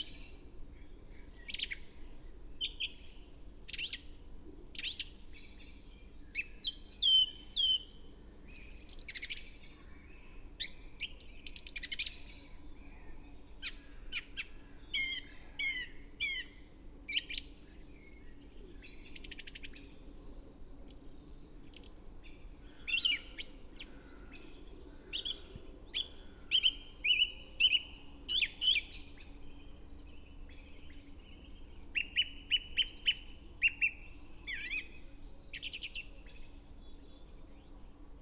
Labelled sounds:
Song Thrush (Turdus philomelos)
- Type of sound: song